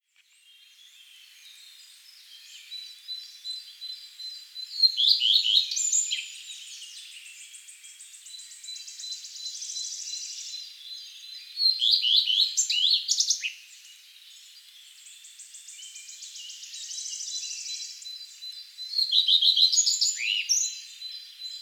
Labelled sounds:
Common Redstart (Phoenicurus phoenicurus)
- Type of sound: song
- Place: Gmina Wińsko (near Białawy Małe), wołowski, Województwo dolnośląskie, Poland
- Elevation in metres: 110
- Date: 2017-05-21 07:30